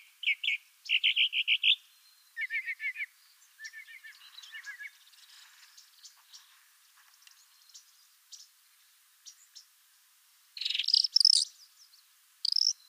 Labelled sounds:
Northern Mockingbird (Mimus polyglottos)
- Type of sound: song